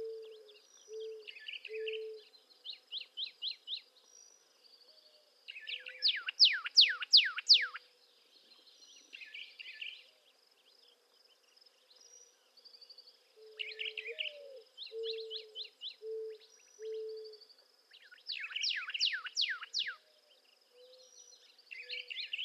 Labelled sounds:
Pyrrhuloxia (Cardinalis sinuatus)
- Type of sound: song